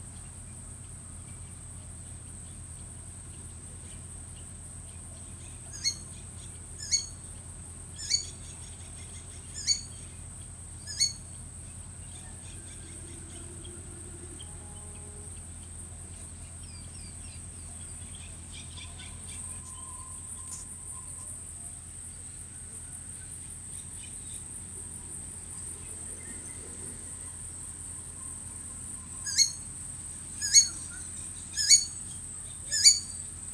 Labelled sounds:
Shikra (Accipiter badius)
- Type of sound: call